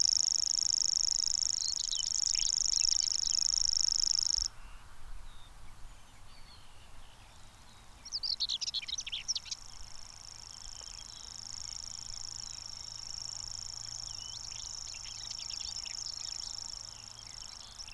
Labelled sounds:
Common Grasshopper Warbler (Locustella naevia)
- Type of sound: song